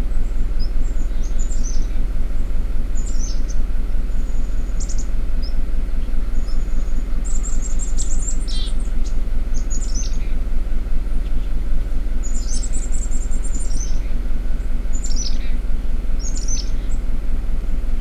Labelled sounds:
Black-capped Chickadee (Poecile atricapillus)
- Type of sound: call